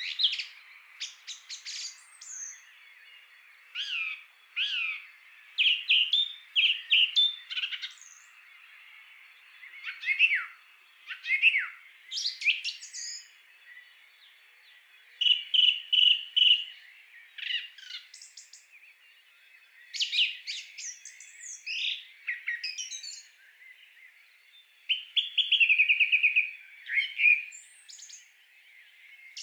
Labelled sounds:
Song Thrush (Turdus philomelos)
- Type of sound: song